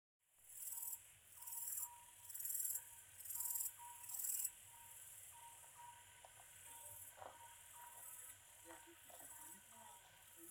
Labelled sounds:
Oriental Scops Owl (Otus sunia)
- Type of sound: call
- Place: Xianglingan Bridge (near Nanjing), Jiangsu, China
- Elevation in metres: 100
- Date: 2023-06-14 20:09